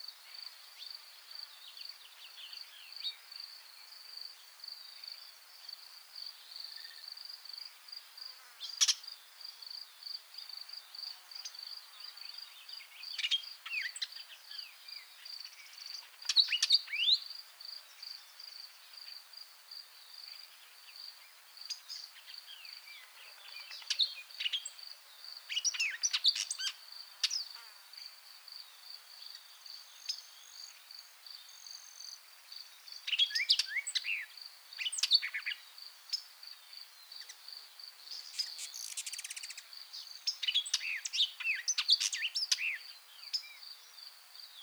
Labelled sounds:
Hooded Oriole (Icterus cucullatus)